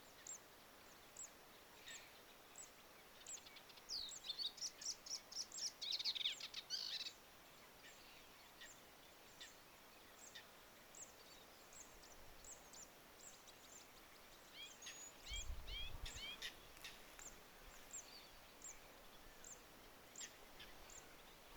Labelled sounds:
Melodious Warbler (Hippolais polyglotta)
- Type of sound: song